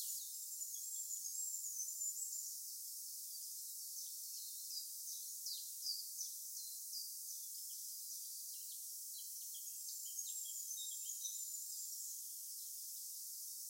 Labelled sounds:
Goldcrest (Regulus regulus)
- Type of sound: song
- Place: Augsburg, Augsburger Stadtwald, Haunstetter Geräumt -dohei, Germany
- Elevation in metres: 500
- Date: 2016-06-24 07:30